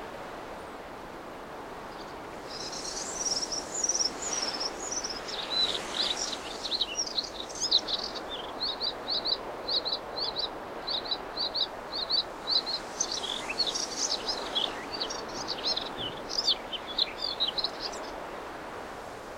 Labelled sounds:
Melodious Warbler (Hippolais polyglotta)
- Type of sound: song